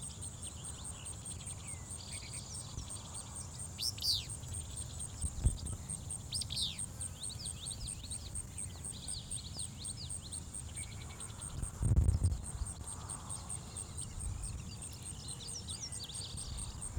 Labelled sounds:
Willow Flycatcher (Empidonax traillii)